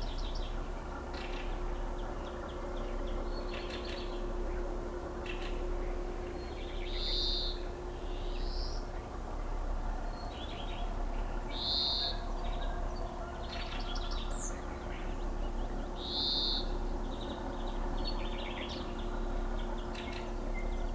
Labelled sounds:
European Greenfinch (Chloris chloris)